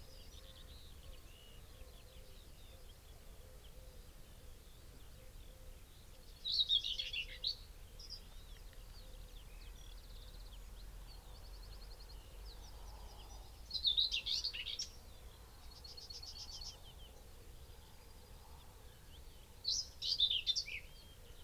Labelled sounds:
Common Whitethroat (Curruca communis)